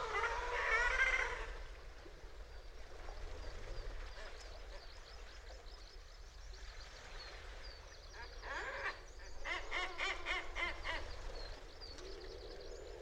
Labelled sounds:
Common Murre (Uria aalge)
- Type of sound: call